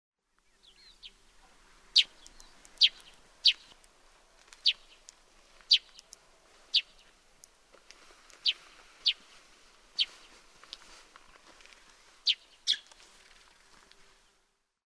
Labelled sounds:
Eurasian Tree Sparrow (Passer montanus)
- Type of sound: call
- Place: Sogety Valley, Kazakhstan
- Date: 2023-05-19 17:30